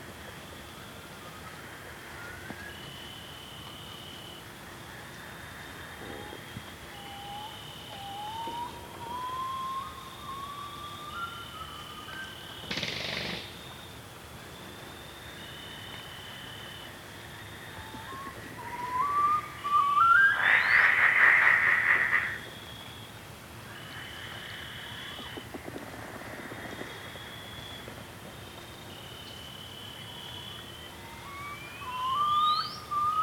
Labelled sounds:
Sickle-winged Guan (Chamaepetes goudotii)
- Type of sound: call